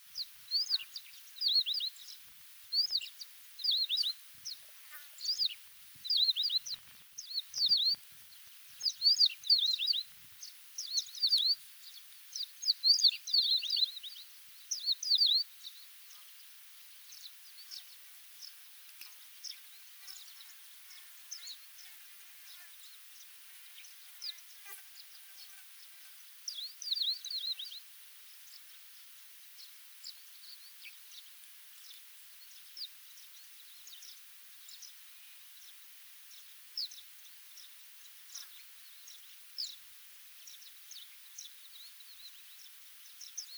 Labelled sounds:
Black-crowned Sparrow-Lark (Eremopterix nigriceps)
- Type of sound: song
- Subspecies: albifrons
- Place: Mourkadie, Podor, Saint-Louis Region, Senegal
- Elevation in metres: 30
- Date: 2018-10-04 16:00